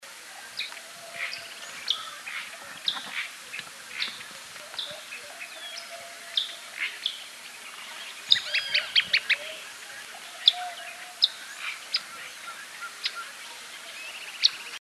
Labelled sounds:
Greater Thornbird (Phacellodomus ruber)
- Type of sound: call, song
- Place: Rio Peruaçu, Parque Nacional Cavernas do Peruaçu, Januária, Minas Gerais, Brazil
- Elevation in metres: 650
- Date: 2003-08-08 7:16
- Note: DCB 454-11i